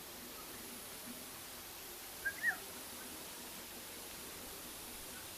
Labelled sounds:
Eurasian Golden Oriole (Oriolus oriolus)
- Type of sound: nocturnal flight call
- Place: Camping du Lac Marciac (near Marciac), Gers, Occitanie, France
- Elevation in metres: 150
- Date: 2023-08-06 01:00